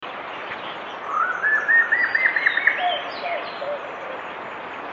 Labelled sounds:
Red-capped Coua (Coua ruficeps)
- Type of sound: call
- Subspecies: ruficeps
- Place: Ampijoroa Station, Ankarafonsika NP, Mahajanga Prov., Madagascar
- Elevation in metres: 120
- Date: 2010-11-23 6:59